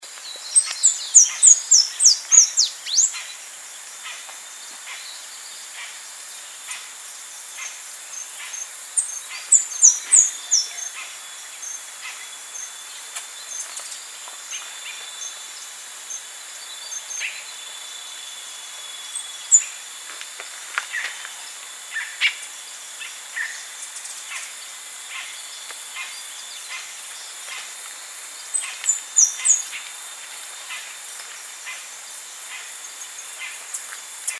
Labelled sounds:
Orange-headed Tanager (Thlypopsis sordida)
- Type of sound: song
- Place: Boa Nova, Wet Forest, state of Bahia, Brazil
- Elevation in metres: 700
- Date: 2013-01-26 13:00
- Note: Response to playback from a bird about 4m up in low ornamental trees near creek in disturbed mata atlantica